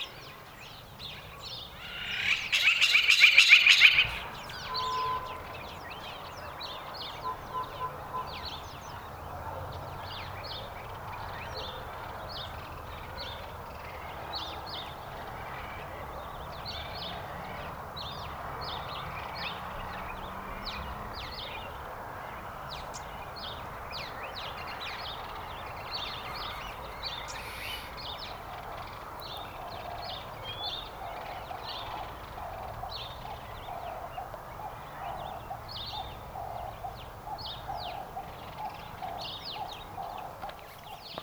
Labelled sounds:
Crowned Lapwing (Vanellus coronatus)